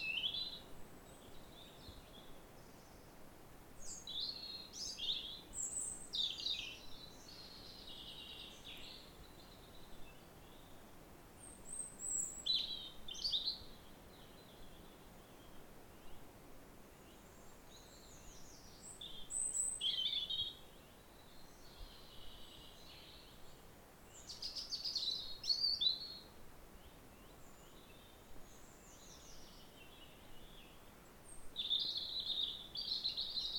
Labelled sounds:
European Robin (Erithacus rubecula)
- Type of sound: song